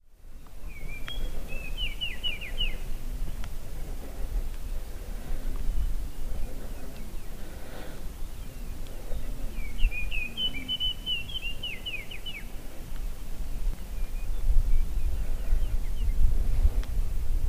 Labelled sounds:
Mountain Blackeye (Zosterops emiliae)
- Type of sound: song
- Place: Mount Kinabalu National Park (near Kundasang), Bahagian Pantai Barat, Sabah, Malaysia
- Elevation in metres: 3900
- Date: 2014-10-27 06:00
- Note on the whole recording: Singing at dawn from alpine shrubbery to the right of the trail above the last checkpoint before the summit